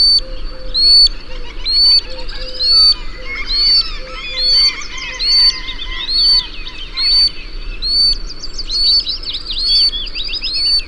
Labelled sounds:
Common Sandpiper (Actitis hypoleucos)